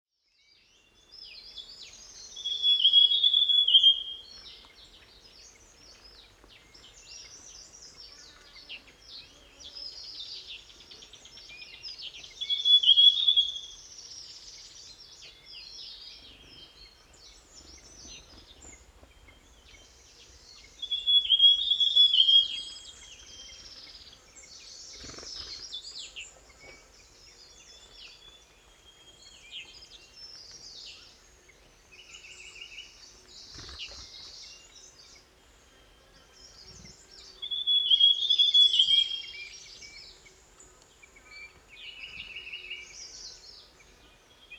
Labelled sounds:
Rufous Sibia (Heterophasia capistrata)
- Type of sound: song
- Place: Shivapuri National Park, Kathmandu, Bagmati Province, Nepal
- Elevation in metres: 2400
- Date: 2023-03-14 07:30